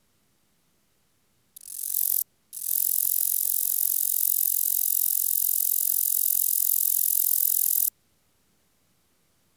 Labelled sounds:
Roesel’s Bush-cricket (Roeseliana roeselii)
- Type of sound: calling song
- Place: Susteren, near IJzerenbos, Netherlands
- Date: 1992-09-22